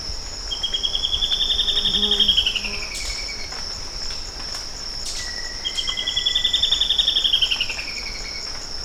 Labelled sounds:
Rufous-faced Antbird (Myrmelastes rufifacies)
- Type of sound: song
- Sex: male
- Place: Parque Nacional da Amazônia, Brazil
- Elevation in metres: 90
- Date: 2016-11-20 06:30